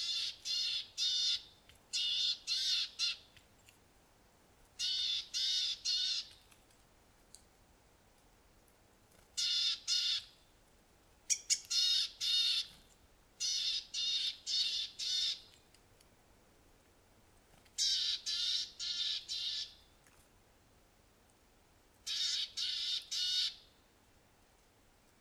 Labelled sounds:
Willow Tit (Poecile montanus)
- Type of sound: call